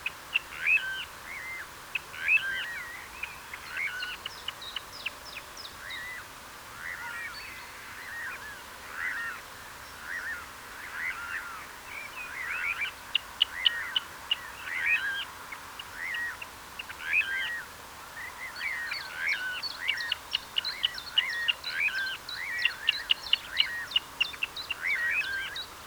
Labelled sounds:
Little Ringed Plover (Charadrius dubius)
- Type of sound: call